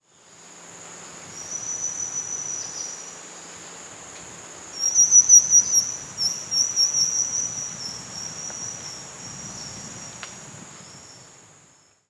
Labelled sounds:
Chestnut-naped Forktail (Enicurus ruficapillus)
- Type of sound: song
- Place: Tasik Kenyir, Terengganu, Malaysia
- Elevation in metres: 190
- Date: 2023-07-19 10:00